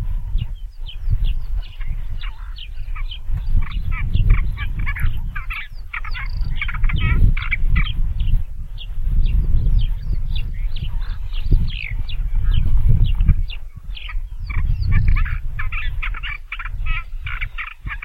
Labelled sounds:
Olive-tree Warbler (Hippolais olivetorum)
- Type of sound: song